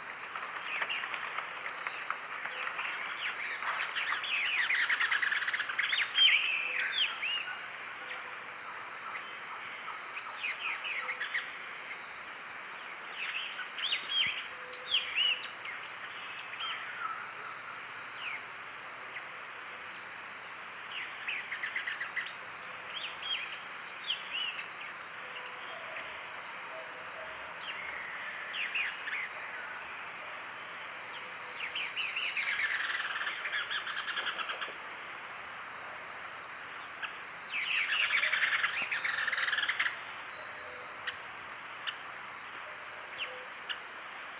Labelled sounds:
Grey-headed Tanager (Eucometis penicillata)